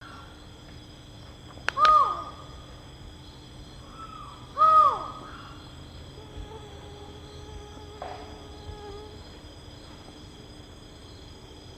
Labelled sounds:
Collared Forest Falcon (Micrastur semitorquatus)
- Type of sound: call, song
- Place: Montaña de los Navas, Tolú, Sucre, Colombia
- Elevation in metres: 40
- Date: 2009-11-05